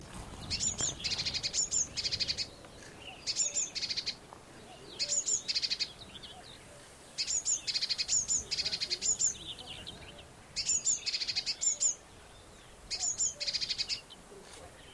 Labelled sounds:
Azure Tit (Cyanistes cyanus)
- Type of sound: call
- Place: Erdene, Töv, Mongolia
- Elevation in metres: 1600
- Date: 2017-06-01 08:00